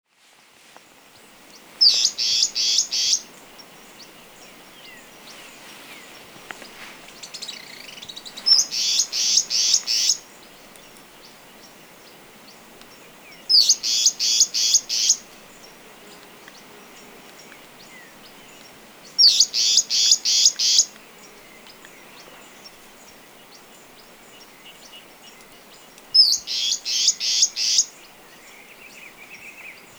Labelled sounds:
Rufous-tailed Antbird (Drymophila genei)
- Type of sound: canto
- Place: PARNA do Caparaó - Cachoeira do Aurélio, Dores do Rio Preto-ES, Espírito Santo, Brazil
- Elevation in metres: 1420
- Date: 2017-10-21 08:15
- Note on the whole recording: remarks:Macho adulto; habitat:Mata Atlântica; recorder:Sony PCM-M10; microphone:Sennheiser ME-066; volume setting:6.; weather:Ensolarado